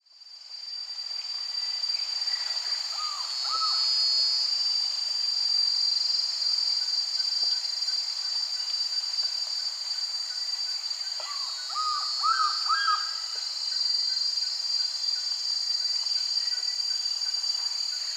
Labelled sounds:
Bushy-crested Hornbill (Anorrhinus galeritus)
- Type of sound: call
- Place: Johor, Panti Forest Reserve, Malaysia
- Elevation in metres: 10
- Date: 2019-08-03 11:00